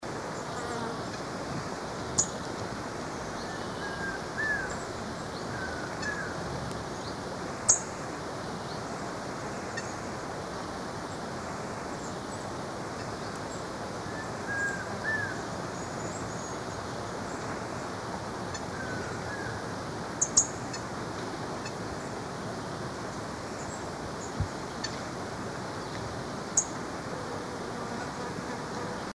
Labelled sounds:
Slate-throated Whitestart (Myioborus miniatus)
- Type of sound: call
- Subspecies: ballux
- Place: Pichincha: Tandayapa ridge 3 km SSW Tandayapa, Ecuador
- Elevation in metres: 2250
- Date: 1997-12-28